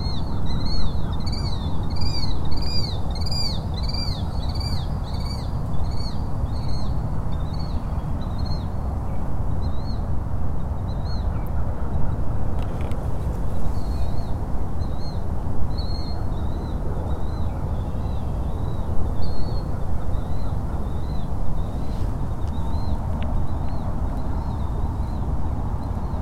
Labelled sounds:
Killdeer (Charadrius vociferus)
- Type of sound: call